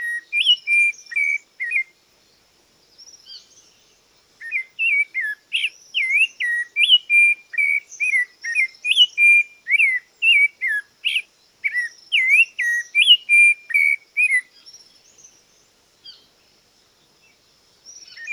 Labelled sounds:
Rufous-bellied Thrush (Turdus rufiventris)
- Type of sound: song